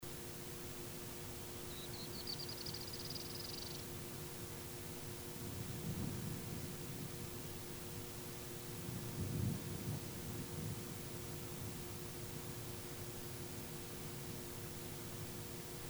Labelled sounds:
Many-striped Canastero (Asthenes flammulata)
- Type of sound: song
- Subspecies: taczanowskii
- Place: Ancash: W Laguna Queroccocha, Peru
- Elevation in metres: 4050
- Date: 1987-02-15
- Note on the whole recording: Ref. tape 1A 349-365. Noted at this locality, but recording possibly from Quebrada Pucavado, -9.680,-77.226, 4100m, 16 Feb 1987